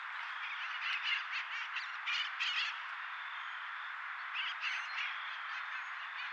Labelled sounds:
Red-masked Parakeet (Psittacara erythrogenys)
- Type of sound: flight call
- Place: San Diego, San Diego County, California, United States
- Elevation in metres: 30
- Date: 2016-02-23 17:00
- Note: Flock of 8 birds in flight. Recording edited